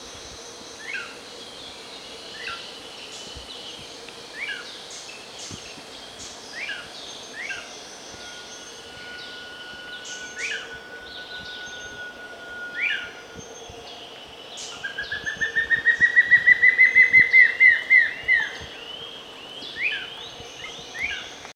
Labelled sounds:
Greyish Mourner (Rhytipterna simplex)